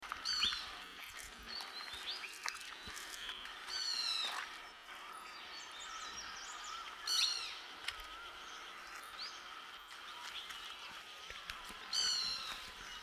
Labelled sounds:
Great Barbet (Psilopogon virens)
- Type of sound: call
- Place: Bhimtal, Nainital, Uttarakhand, India
- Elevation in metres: 1500
- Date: 2016-04-03 08:00